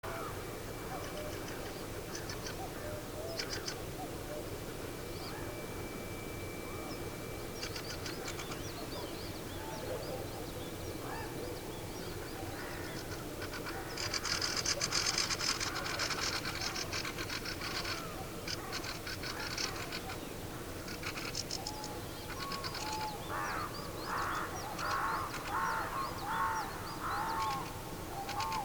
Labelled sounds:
Fieldfare (Turdus pilaris)
- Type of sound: call
- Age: adult
- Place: Khonuu, Momskiy Natsional'nyy Ulus, Respublika Sakha (Yakutiya), Russian Federation
- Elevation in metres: 200
- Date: 2021-06-07 11:30